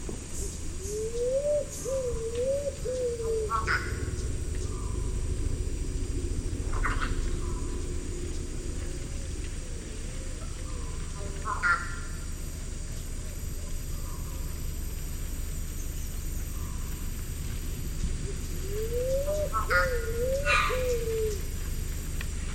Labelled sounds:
Orange-bellied Fruit Dove (Ptilinopus iozonus)
- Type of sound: song
- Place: Sorong Timur, Kota Sorong, Papua Barat, Indonesia
- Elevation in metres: 140
- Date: 2017-09-09 14:00